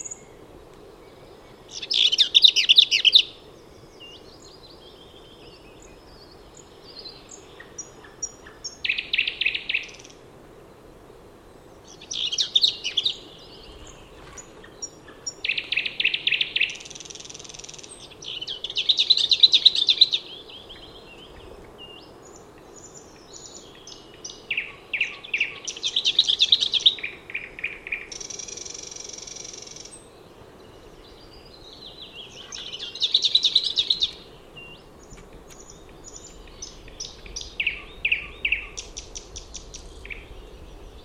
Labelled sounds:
Lesser Whitethroat (Curruca curruca)
- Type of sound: song